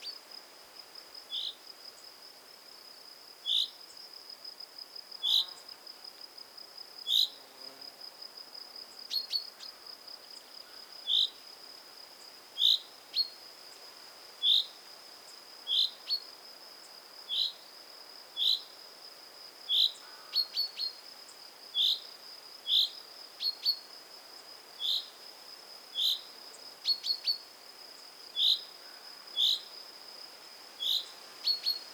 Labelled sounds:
Common Chaffinch (Fringilla coelebs)